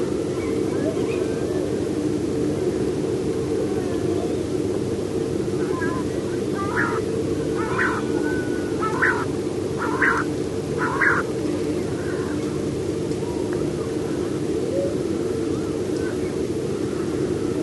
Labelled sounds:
Common Quail (Coturnix coturnix)